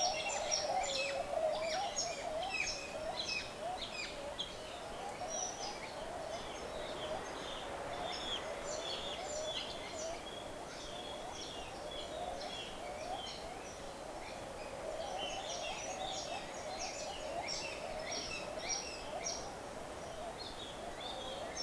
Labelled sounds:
Grey-faced Petrel (Pterodroma gouldi)
- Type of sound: flight call